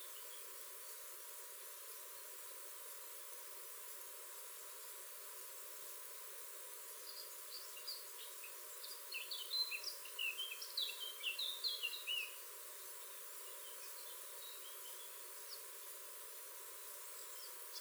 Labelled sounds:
Eurasian Blackcap (Sylvia atricapilla)
- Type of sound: song